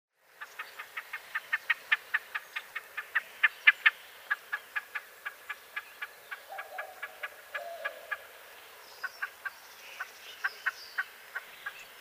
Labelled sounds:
Cactus Wren (Campylorhynchus brunneicapillus)
- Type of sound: call
- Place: Florida Canyon, Pima, Arizona, United States
- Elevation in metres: 1400
- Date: 2015-05-05 05:24